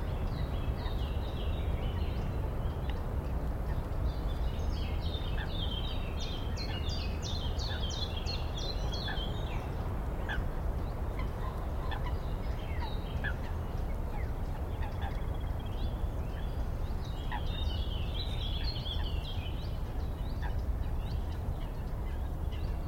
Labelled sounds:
Common Chiffchaff (Phylloscopus collybita)
- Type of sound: song